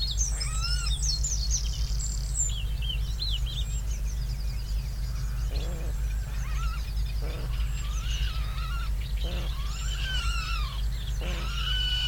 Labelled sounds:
Water Rail (Rallus aquaticus)
- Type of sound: call